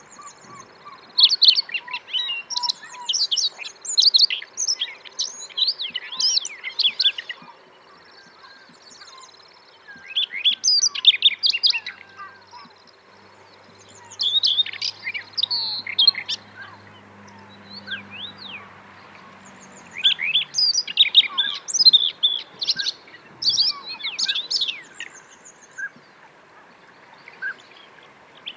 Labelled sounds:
Siberian Rubythroat (Calliope calliope)
- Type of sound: song